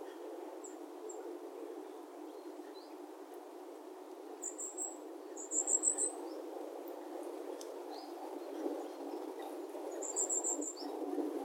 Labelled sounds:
Goldcrest (Regulus regulus)
- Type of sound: call